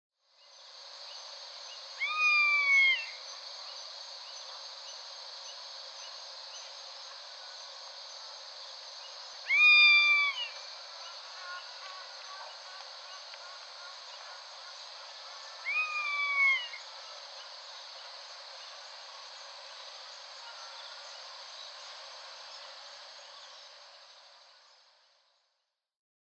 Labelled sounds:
Long-crested Eagle (Lophaetus occipitalis)
- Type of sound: call
- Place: Amani nature reserve, Tanga, Tanzania
- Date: 2019-11-05 16:30
- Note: Call of a soaring bird